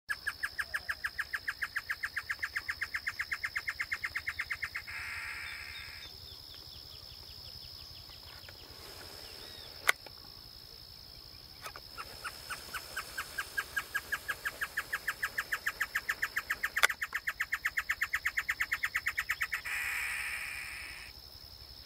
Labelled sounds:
Great Antshrike (Taraba major)
- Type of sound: Furnarius rufus, Pitangus sulphuratus
- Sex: male
- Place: Villa Carlos Paz, Córdoba, Argentina
- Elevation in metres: 700
- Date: 2016-02-03 12:54
- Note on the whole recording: La grabacion no fue modificada. Se lo observo sobre un algarrobo(prosopis chilencis) a media altura con respecto al suelo ( 2 metros). En la Base del Cerro de la Cruz. El plumaje es de coloracion en la zona dorsal negro y ventral blanco, con cola bataras, ojor rojos. Macho